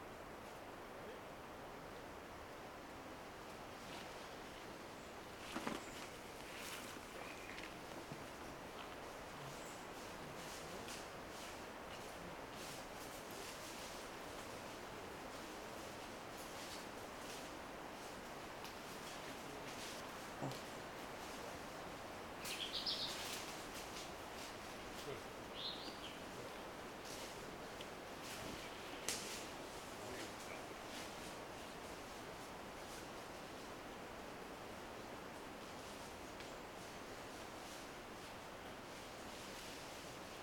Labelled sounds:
Rusty-winged Starling (Aplonis zelandica)
- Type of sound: call